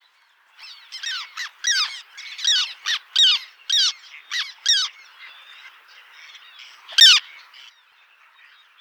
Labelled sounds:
Black Tern (Chlidonias niger)
- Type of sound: flight call
- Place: Gorgova, Comuna Maliuc, Județul Tulcea, Romania
- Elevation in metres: 0
- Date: 2014-05-09 11:00